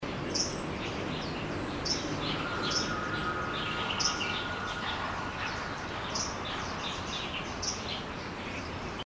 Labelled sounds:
Arctic Warbler (Phylloscopus borealis)
- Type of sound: call
- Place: Hsienchihyen, Taipei City, Taiwan
- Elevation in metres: 100
- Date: 2009-01-17 10:50
- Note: not sighted, the